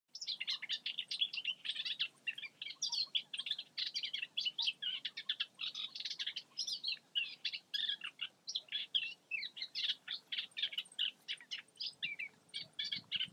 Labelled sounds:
Moustached Warbler (Acrocephalus melanopogon)
- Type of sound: song
- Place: Jahara pool reserve, Kuwait
- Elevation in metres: 0
- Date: 2015-02-10 11:00